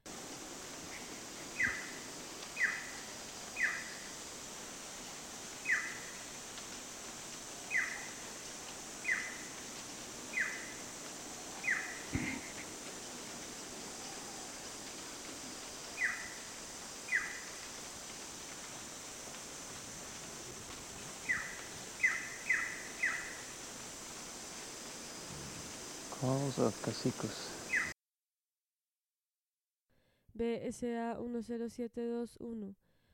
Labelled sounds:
Scarlet-rumped Cacique (Cacicus microrhynchus)
- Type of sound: call
- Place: Chocó, Bahía Solano, PNN Ensenada de Utría, a ridge above Morro negro, Colombia
- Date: 1991-02-07